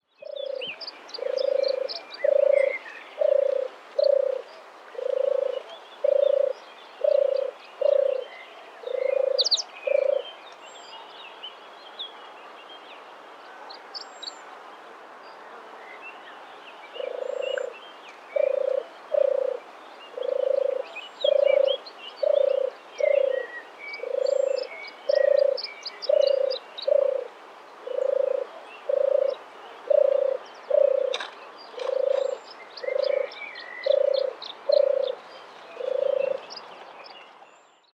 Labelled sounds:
European Turtle Dove (Streptopelia turtur)
- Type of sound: song
- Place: Teno (near Buenavista del Norte), Santa Cruz de Tenerife, Canarias, Spain
- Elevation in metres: 600
- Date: 2017-04-15 10:57